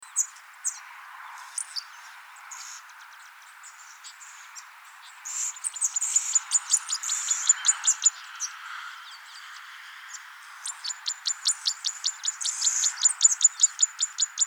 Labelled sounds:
Yellow-mantled Widowbird (Euplectes macroura)
- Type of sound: song
- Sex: male
- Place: Malawi, Lilongwe airport dambo, Central Region
- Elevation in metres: 1220
- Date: 2015-12-04 08:00